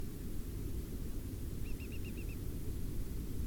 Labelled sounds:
Eurasian Whimbrel (Numenius phaeopus)
- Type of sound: call, flight call, nocturnal flight call
- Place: Filey, North Yorkshire, England, United Kingdom
- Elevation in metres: 40
- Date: 2020-08-12 01:35